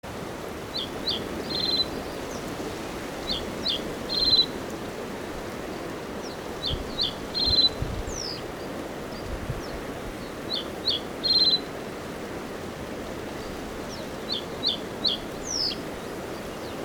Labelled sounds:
Common Reed Bunting (Emberiza schoeniclus)
- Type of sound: song
- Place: Mariinsko-Posadskiy rayon, Chuvashia, Russian Federation
- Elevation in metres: 50
- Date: 2017-05-24 16:30